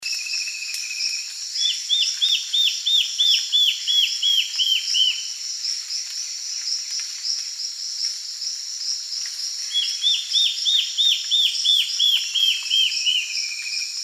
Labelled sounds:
Black-faced Antbird (Myrmoborus myotherinus)
- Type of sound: song
- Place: Reserva Amazonica Lodge, Madre de Dios, Peru
- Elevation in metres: 200
- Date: 2013-12-04 08:00